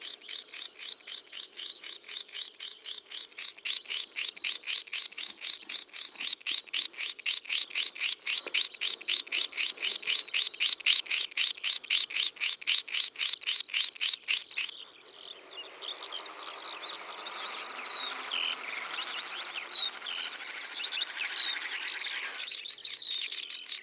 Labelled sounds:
Swinhoe's Snipe (Gallinago megala)
- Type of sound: song
- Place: Kabansky District, Buryatiya Republits, Russian Federation
- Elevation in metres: 460
- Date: 2019-06-22 05:00